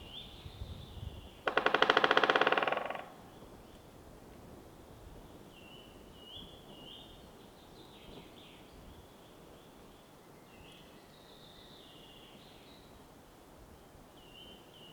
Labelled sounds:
White-backed Woodpecker (Dendrocopos leucotos)
- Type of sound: drumming